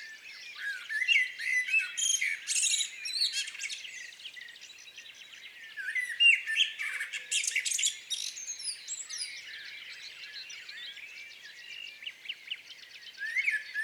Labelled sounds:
Common Blackbird (Turdus merula)
- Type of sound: song